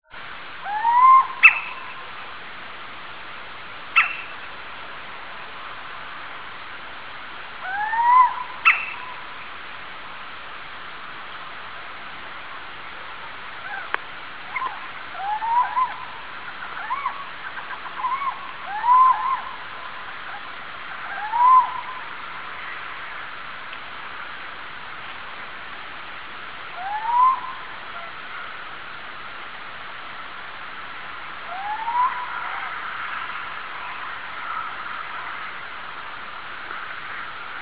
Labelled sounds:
Little Owl (Athene noctua)
- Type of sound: call, song
- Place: Strelcha, Strelcha, Pazardzik, Bulgaria
- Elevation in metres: 480
- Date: 2015-01-30 20:44